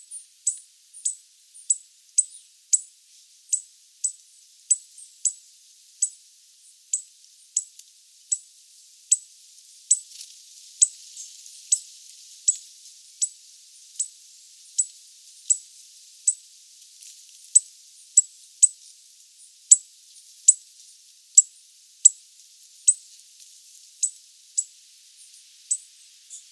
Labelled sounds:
Slaty Brushfinch (Atlapetes schistaceus)
- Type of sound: call
- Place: Cesar, Manaure, Serranía del Perijá, arriba de El Cinco, Colombia
- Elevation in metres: 2800
- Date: 2016-12-13 06:30